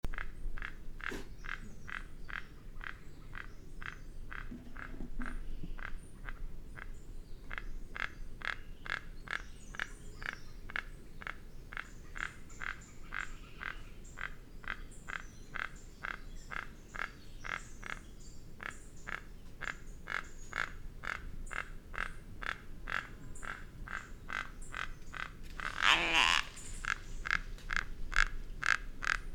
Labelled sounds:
Horned Guan (Oreophasis derbianus)
- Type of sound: alarm call, call
- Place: Los Tarrales Patulul, Suchitepequez, Guatemala
- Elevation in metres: 2200
- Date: 2013-03-18 11:00
- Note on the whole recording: Did not do anything with the recording except converted to mp3. Was dense vegetation, and bird was half way up Bird was walking along a diagonal branch3m long. An adult plumage